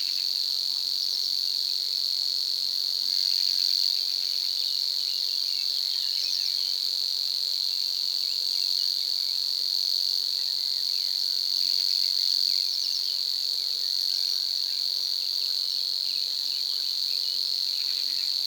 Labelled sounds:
Savi's Warbler (Locustella luscinioides)